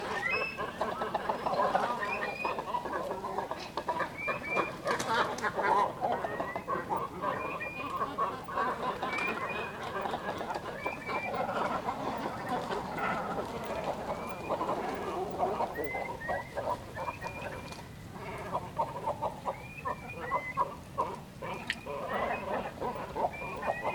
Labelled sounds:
Great Cormorant (Phalacrocorax carbo)
- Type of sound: begging call, call
- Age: juvenile
- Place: Oder-Spree (near Bad Saarow), Brandenburg, Germany
- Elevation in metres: 40
- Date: 2018-08-17 05:03